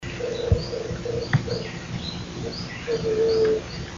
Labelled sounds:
White-tipped Dove (Leptotila verreauxi)
- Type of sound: song
- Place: Quebrada Negrahuasi, Laquipampa, Peru
- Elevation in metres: 600
- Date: 2007-12-19 07:00